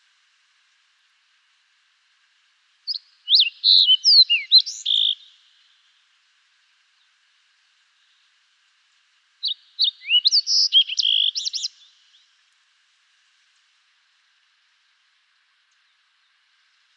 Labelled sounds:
Slate-colored Fox Sparrow (Passerella schistacea)
- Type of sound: song